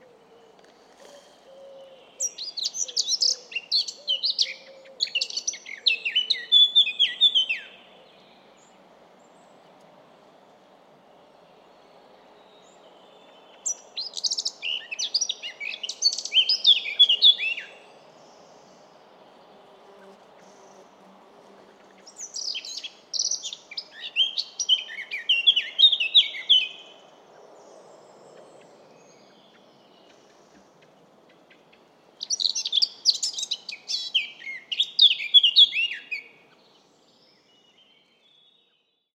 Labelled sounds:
Eurasian Blackcap (Sylvia atricapilla)
- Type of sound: song